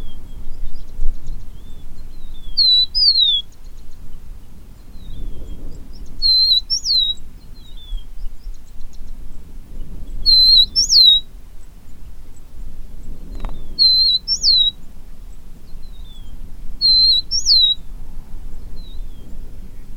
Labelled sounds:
Rufous-naped Lark (Mirafra africana)
- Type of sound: song